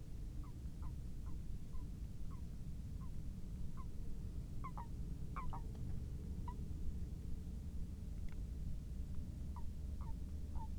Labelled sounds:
Common Toad (Bufo bufo)
- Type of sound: advertisement call